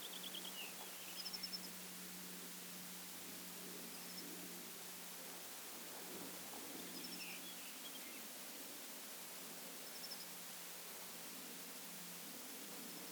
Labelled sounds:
Common Rock Thrush (Monticola saxatilis)
- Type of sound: song